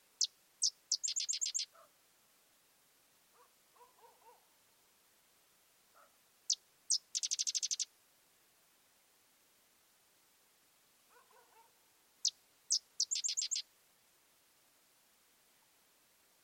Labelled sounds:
Sedge Wren (Cistothorus stellaris)
- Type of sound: song